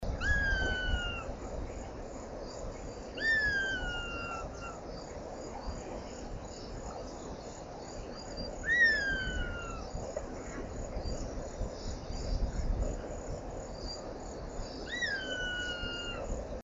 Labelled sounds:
Lizard Buzzard (Kaupifalco monogrammicus)
- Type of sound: call
- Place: South Luangwa National Park Home, Zambia
- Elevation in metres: 510
- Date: 2005-05-12 06:30
- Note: Juvenile calling for parents